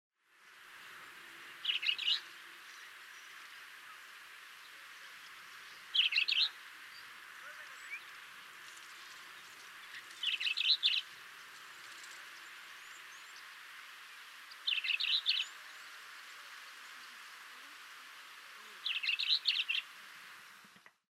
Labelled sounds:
Sahel Bush Sparrow (Gymnoris dentata)
- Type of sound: song
- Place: Melka Ghebdu, Ethiopia
- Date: 2015-12-03 15:00